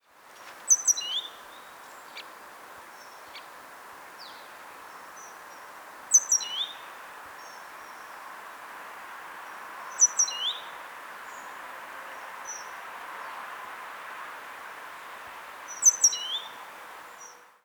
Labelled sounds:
Great Tit (Parus major)
- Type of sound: alarm call
- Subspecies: major
- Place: Ballan-Miré, Indre-et-Loire, Centre, France
- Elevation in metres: 90
- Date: 2014-12-25 10:00